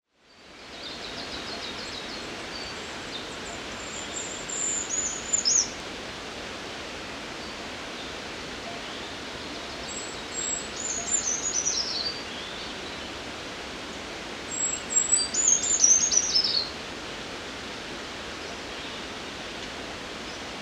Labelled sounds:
Hodgson's Treecreeper (Certhia hodgsoni)
- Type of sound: song
- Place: Polangpati, Rasuwa, Bagmati Province, Nepal
- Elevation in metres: 3100
- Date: 2023-03-05 08:00